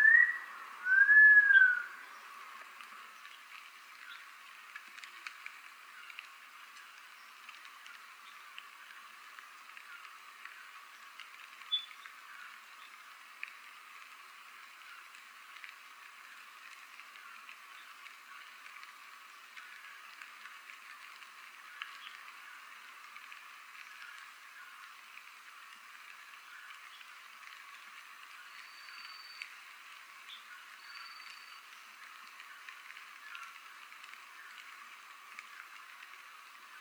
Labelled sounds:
Barred Puffbird (Nystalus radiatus)
- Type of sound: song